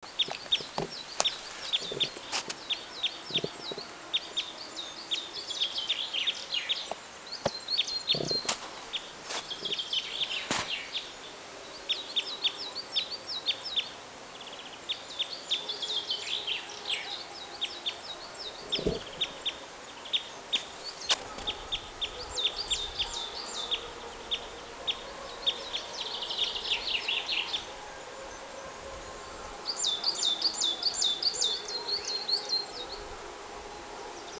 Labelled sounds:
Red Crossbill (Loxia curvirostra)
- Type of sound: flight call
- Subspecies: guillemardi
- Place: Uludag, Turkey
- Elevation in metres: 1900
- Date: 2007-05-06 08:00
- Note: Using The Sound Approach's classification of European Common Crossbill types show characteristics most similar to Type A 'Wandering' Crossbill